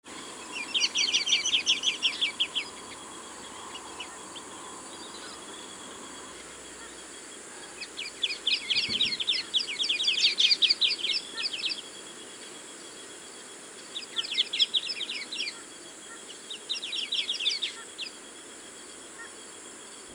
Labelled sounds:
Brown-backed Honeyeater (Ramsayornis modestus)
- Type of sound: call
- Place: Abattori Swamp, Mount Molly, Atherton Tableland, Qld, Australia
- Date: 2011-12-23 17:36